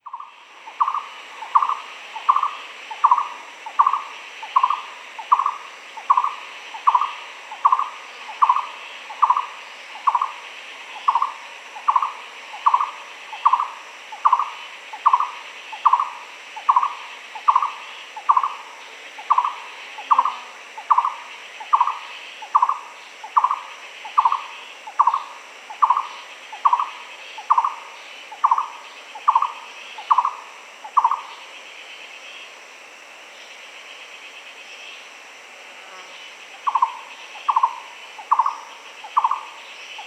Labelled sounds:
Blue-throated Barbet (Psilopogon asiaticus)
- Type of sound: song
- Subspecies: davisoni
- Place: Phu Chi Dao, Wiang Kaen District, Chiang Rai, Thailand
- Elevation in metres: 1620
- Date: 2023-02-05 14:49